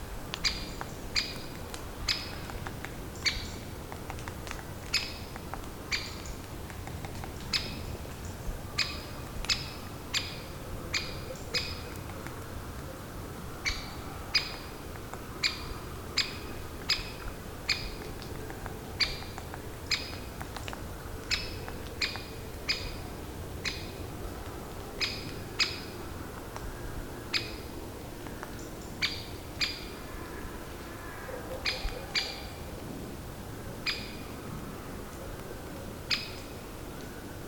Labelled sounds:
Great Spotted Woodpecker (Dendrocopos major)
- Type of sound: call
- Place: Kalmthout, Antwerpen, Vlaanderen, Belgium
- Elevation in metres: 30
- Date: 2018-01-21 09:00